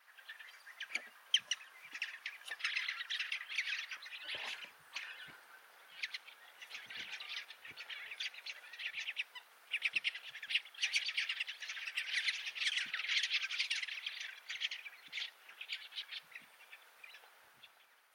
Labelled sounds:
Black-tailed Godwit (Limosa limosa)
- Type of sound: call
- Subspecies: limosa
- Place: Guembeul area, Saint-Louis, Senegal
- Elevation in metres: 0
- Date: 2016-09-12 11:30
- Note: Constant chatter by a flock of ca. 100 birds feeding on edge of a lagoon. Same group as XC334549